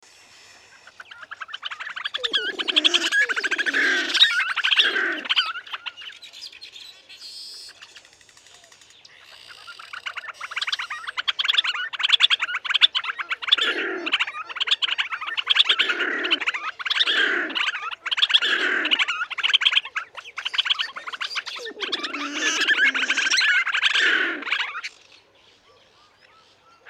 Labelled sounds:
Black Crake (Zapornia flavirostra)
- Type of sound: call
- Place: Lake Awassa, Ethiopia
- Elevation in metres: 1700
- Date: 2015-01-09 07:20